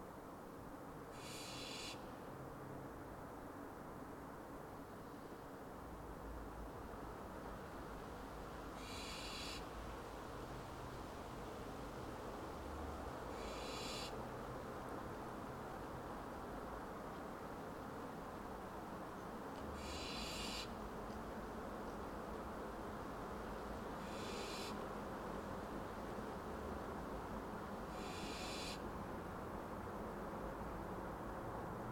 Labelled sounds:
Western Barn Owl (Tyto alba)